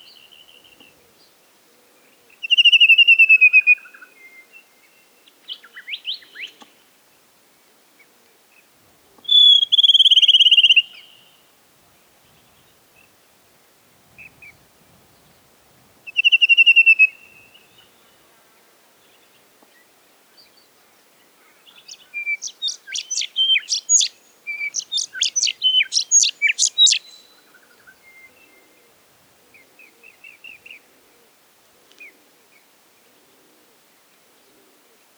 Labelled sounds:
Rufous Songlark (Cincloramphus mathewsi)
- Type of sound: song